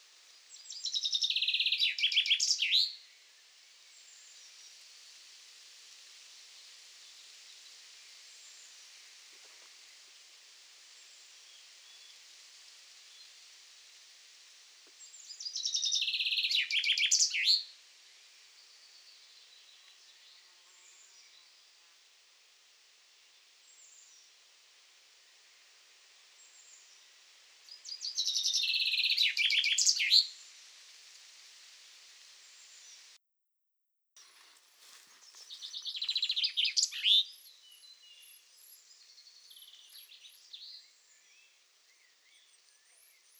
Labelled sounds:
Common Chaffinch (Fringilla coelebs)
- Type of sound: song
- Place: Arrondissement de Rouen (near Maulévrier-Sainte-Gertrude), Seine-Maritime, Normandie, le Cul-de-Sac, France
- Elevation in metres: 120
- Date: 2022-05-20 19:42
- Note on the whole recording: Tascam DR05X and Dodotronic parabole. In the wind